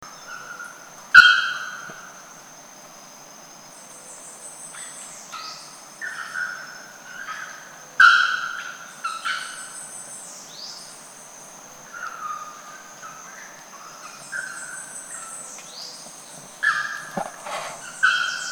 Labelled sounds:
Bare-throated Bellbird (Procnias nudicollis)
- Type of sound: song
- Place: Sucupira - Santa Cruz Cabrália, Bahia, Brazil
- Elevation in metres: 80
- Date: 2017-09-21 06:30
- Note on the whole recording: FCF2314 - Fonoteca Casa da Floresta